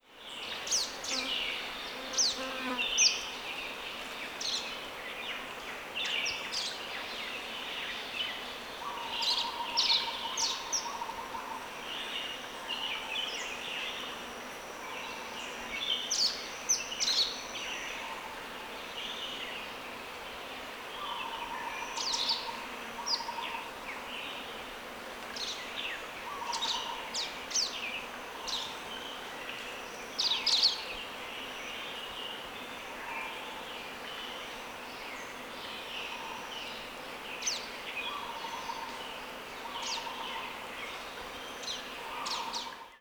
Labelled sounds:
Mauritius Grey White-eye (Zosterops mauritianus)
- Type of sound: call
- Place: Black River Gorges National Park, Rivière Noire District, Mauritius
- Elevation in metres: 100
- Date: 2017-10-02 08:20